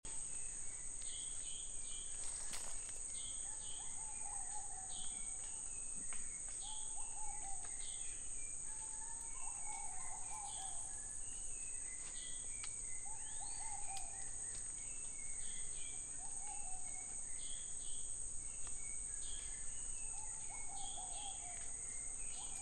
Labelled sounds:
Rose-breasted Chat (Granatellus pelzelni)
- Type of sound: call
- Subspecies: pelzelni
- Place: Matraca trail, Inirida, Guainia, Colombia
- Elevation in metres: 100
- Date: 2017-02-16 16:00
- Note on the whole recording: Male responding to playback